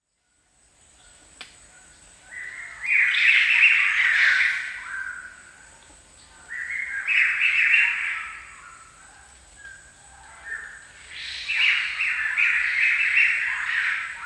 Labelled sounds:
White-crested Laughingthrush (Garrulax leucolophus)
- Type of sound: call
- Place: Huai Kha Khaeng Wildlife Sanctuary, Amphoe Mae Poen, Chang Wat Nakhon Sawan, Thailand
- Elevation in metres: 220
- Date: 2014-12-07 16:30
- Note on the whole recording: Group calling